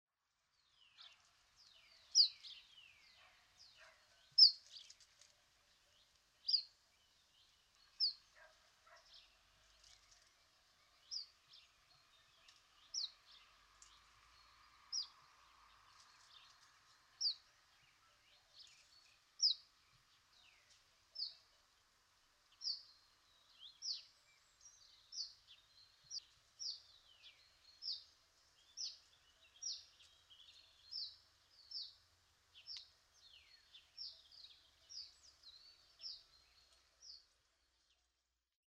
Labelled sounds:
Iberian Chiffchaff (Phylloscopus ibericus)
- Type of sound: call
- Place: Embalse de los Alfilorios, Asturies, Spain
- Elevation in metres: 400
- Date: 2021-03-05 18:00